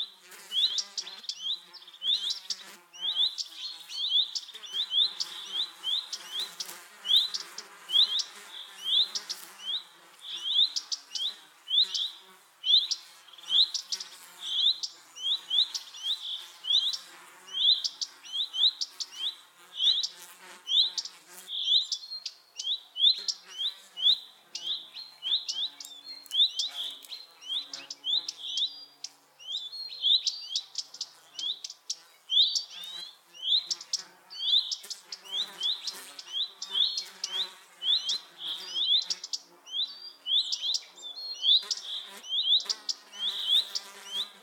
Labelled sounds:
Common Redstart (Phoenicurus phoenicurus)
- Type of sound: alarm call